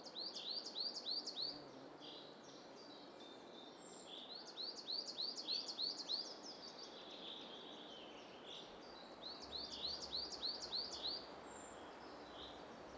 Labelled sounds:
Coal Tit (Periparus ater)
- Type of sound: song